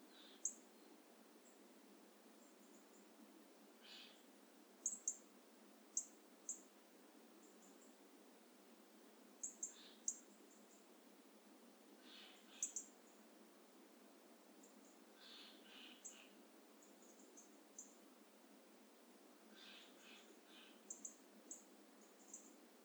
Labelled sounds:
Eurasian Jay (Garrulus glandarius)
- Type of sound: call